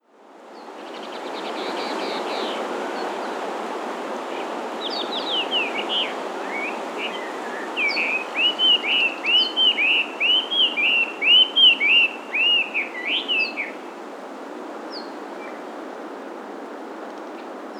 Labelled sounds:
Apapane (Himatione sanguinea)
- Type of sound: song
- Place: Hosmer Grove, Haleakala N. P., Maui, Hawaiian Is., USA, United States
- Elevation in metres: 2000
- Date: 2016-06-16 06:22
- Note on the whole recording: Same individual as XC327362